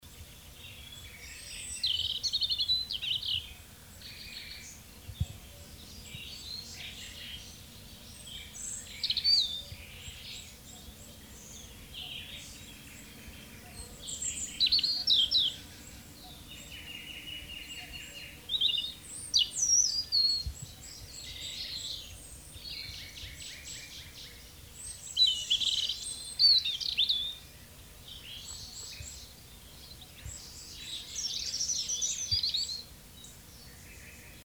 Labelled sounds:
European Robin (Erithacus rubecula)
- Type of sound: song
- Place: Portilla del Tietar, PN Monfragüe, Extremadura, Spain
- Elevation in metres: 240
- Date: 2014-04-07 08:40
- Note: Deciduous wood at lakeside